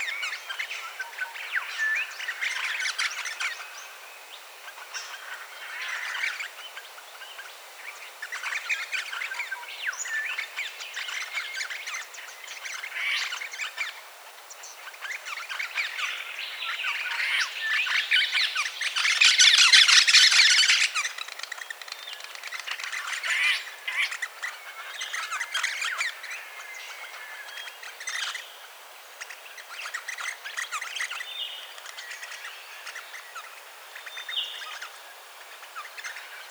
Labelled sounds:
Crimson Rosella (Platycercus elegans)